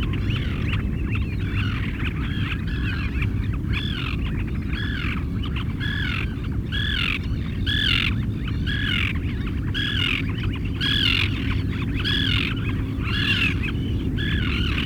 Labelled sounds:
Semipalmated Plover (Charadrius semipalmatus)
- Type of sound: call